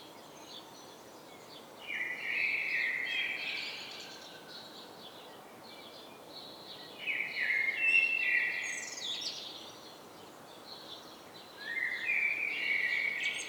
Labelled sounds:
Common Blackbird (Turdus merula)
- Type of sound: song